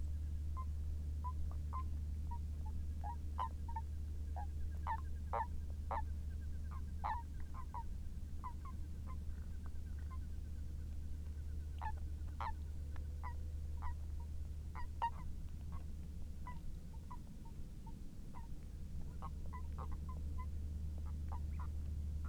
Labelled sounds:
Common Toad (Bufo bufo)
- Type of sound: advertisement call